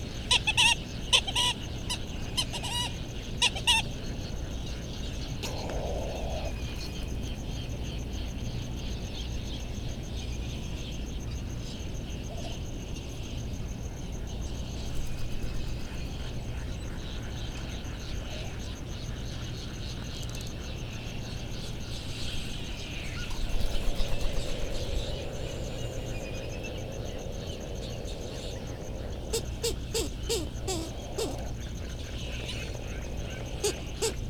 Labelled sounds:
Bonin Petrel (Pterodroma hypoleuca)